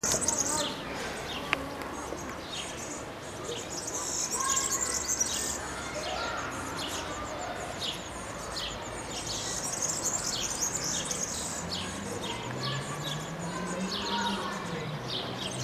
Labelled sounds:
European Serin (Serinus serinus)
- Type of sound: song
- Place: Apladalen, Värnamo, Sweden
- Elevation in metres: 175
- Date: 2012-06-06 17:00
- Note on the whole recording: Second county record and first documented